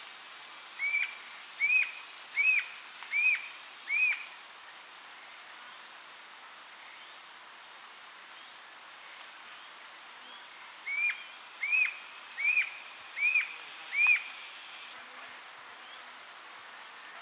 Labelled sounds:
Sclater's Antwren (Myrmotherula sclateri)
- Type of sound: song